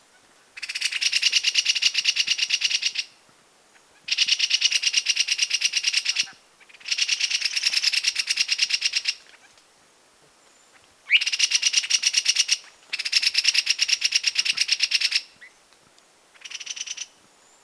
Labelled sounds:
Streak-breasted Scimitar Babbler (Pomatorhinus ruficollis)
- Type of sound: call
- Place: Lower Mandala road, Arrunachal Pradesh, India
- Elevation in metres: 2400
- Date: 2017-02-27 11:30
- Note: 5-6 birds in bushes next to road, 8 km north of Mandala Pass